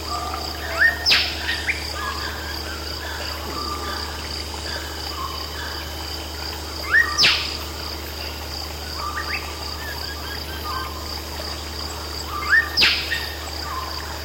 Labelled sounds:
Black-sided Robin (Poecilodryas hypoleuca)
- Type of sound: song